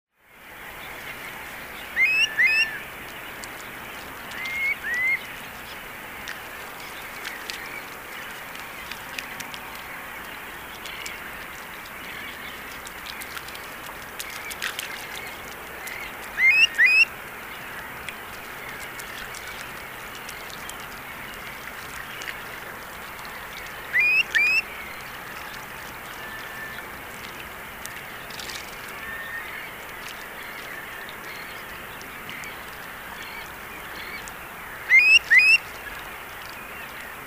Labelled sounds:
Long-billed Curlew (Numenius americanus)
- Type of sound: call, flight call
- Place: J Street Marina, Chula Vista, San Diego Co, California, United States
- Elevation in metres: 0
- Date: 2019-07-18 06:49
- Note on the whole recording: pair, mostly one calling, flight at end of recording